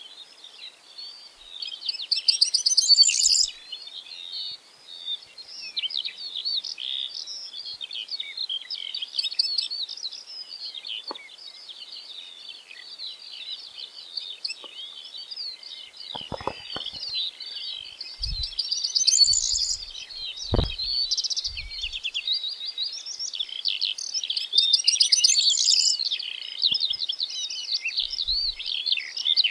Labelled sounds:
Corn Bunting (Emberiza calandra)
- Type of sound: song
- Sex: male
- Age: adult
- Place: Össby, Mörbylånga Municipality, Kalmar län, Sweden
- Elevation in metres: 10
- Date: 2020-06-30 05:10
- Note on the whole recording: HP 12dB/oct at 200 Hz . Singing from the top of solitary low tree in agriculture area with meadows and fields. Female nearby was watching the situation from a stone with a large grasshopper in her beak ready to feed her chicks